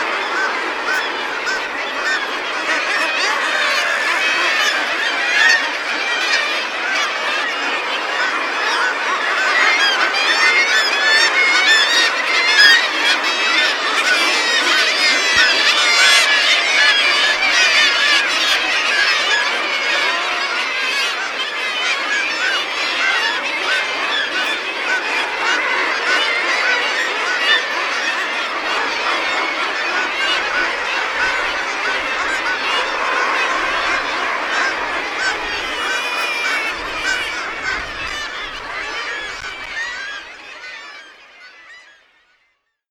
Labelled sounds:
Black-legged Kittiwake (Rissa tridactyla)